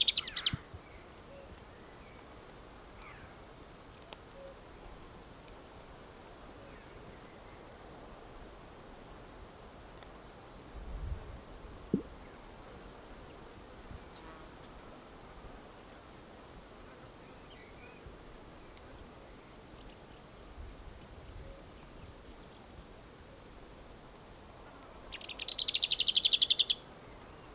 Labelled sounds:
Lesser Whitethroat (Curruca curruca)
- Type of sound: song